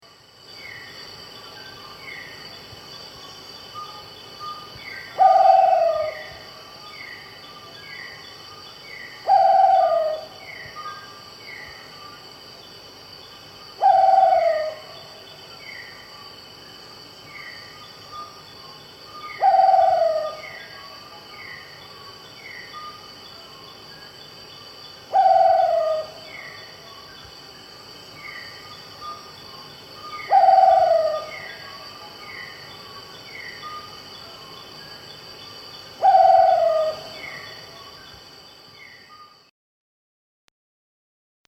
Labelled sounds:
Large Frogmouth (Batrachostomus auritus)
- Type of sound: song
- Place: Danum Valley, Sabah, Borneo, Malaysia
- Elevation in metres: 280